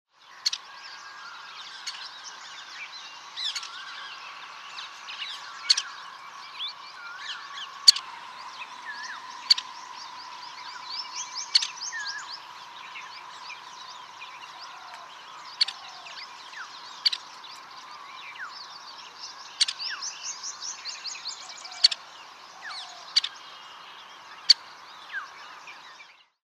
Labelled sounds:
Yellow-crowned Woodpecker (Leiopicus mahrattensis)
- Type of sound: Call
- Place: Rishikesh canal road, India
- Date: 2019-04-20 07:00